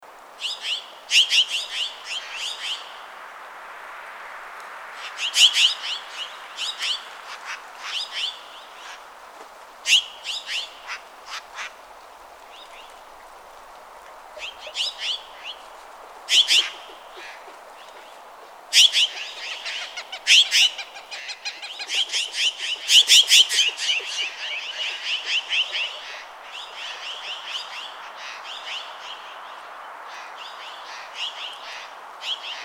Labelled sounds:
Transvolcanic Jay (Aphelocoma ultramarina)
- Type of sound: call
- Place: High on NE slope Volcan de Fuego (road's end), Jalisco, Mexico
- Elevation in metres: 1750
- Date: 2015-04-05 11:25